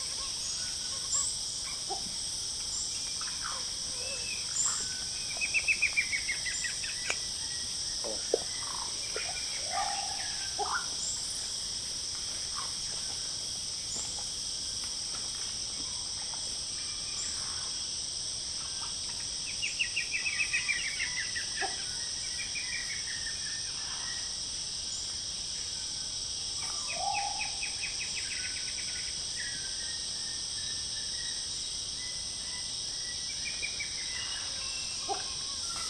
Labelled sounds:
Crimson Fruitcrow (Haematoderus militaris)
- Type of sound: call
- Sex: male
- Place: Porto Grande, Porto Grande, Amapá, Brazil
- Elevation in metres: 90
- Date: 2016-03-14 08:00